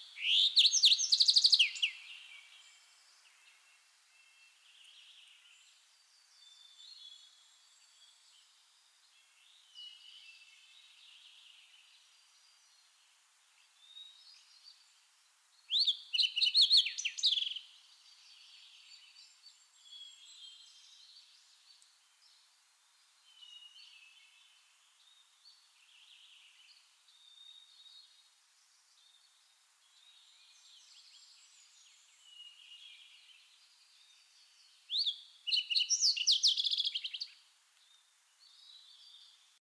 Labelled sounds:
Thick-billed Fox Sparrow (Passerella megarhyncha)
- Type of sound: song